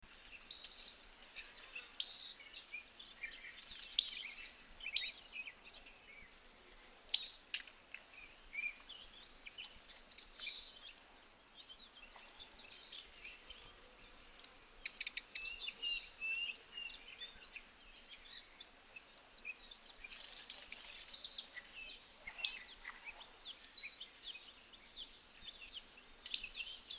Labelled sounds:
Baglafecht Weaver (Ploceus baglafecht)
- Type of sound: call, song
- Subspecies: reichenowi
- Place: Harenna Forest, Ethiopia
- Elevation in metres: 2100
- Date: 2015-01-02 09:00
- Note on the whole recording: calls and a little bit of song from a pair of birds high in a tall tree in cutover scrub surrounded by primary forest